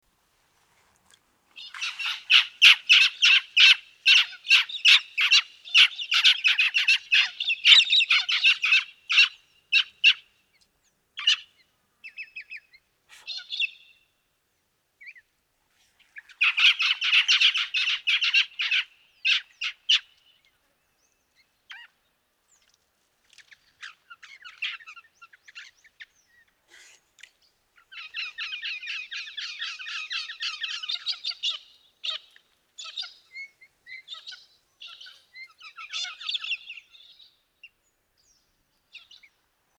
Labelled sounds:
Eastern Bluebonnet (Northiella haematogaster)
- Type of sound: call
- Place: Ouyen-Patchewollock Road, Victoria, Australia
- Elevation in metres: 80
- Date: 2016-01-18 09:15
- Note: calls from the same group of birds as in XC328079